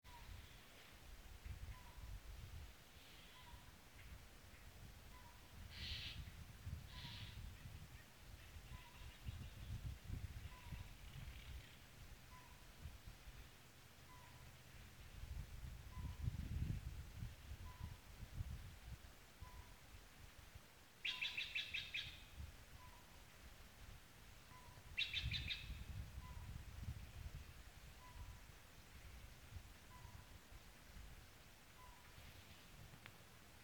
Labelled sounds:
Northern Pygmy Owl (Glaucidium californicum)
- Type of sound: call
- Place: Ben Lomond, Santa Cruz County, California, United States
- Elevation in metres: 750
- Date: 2014-12-23 07:00
- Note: Conditions: clear, Beaufort 1, 53 F. Bird calling from mixed evergreen forest in response to playback